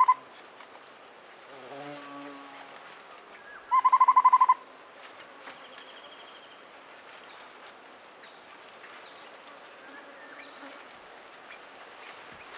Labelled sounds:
White-browed Scimitar Babbler (Pomatorhinus schisticeps)